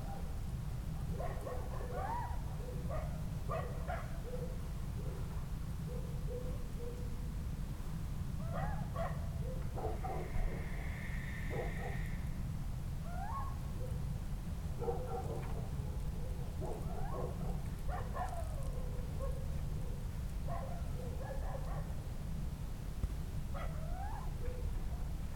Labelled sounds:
Little Owl (Athene noctua)
- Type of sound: call